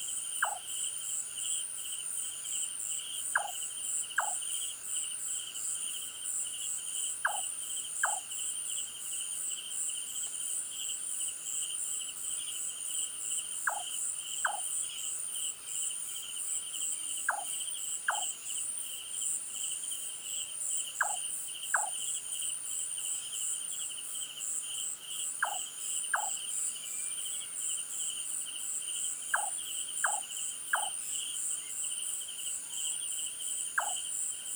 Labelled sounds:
Large-tailed Nightjar (Caprimulgus macrurus)
- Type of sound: song